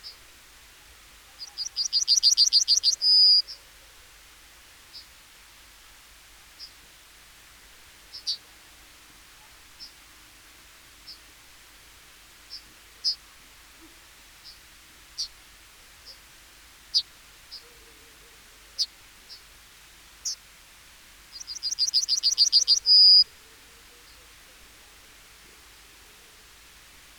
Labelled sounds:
Yellowhammer (Emberiza citrinella)